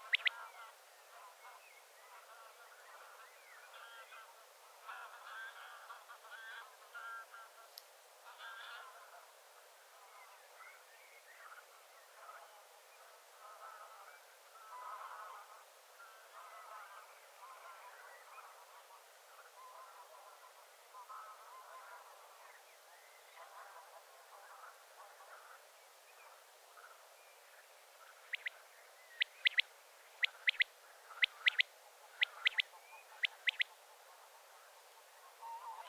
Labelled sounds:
Common Quail (Coturnix coturnix)
- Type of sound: song